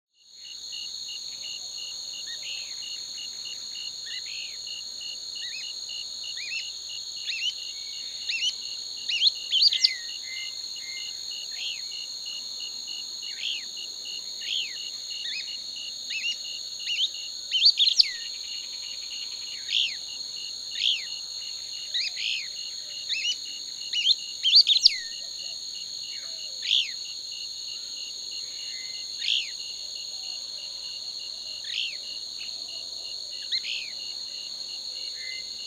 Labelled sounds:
Couch's Kingbird (Tyrannus couchii)
- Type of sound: dawn song
- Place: San Ygnacio, Zapata Co, Texas, United States
- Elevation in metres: 90
- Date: 2015-05-11 06:15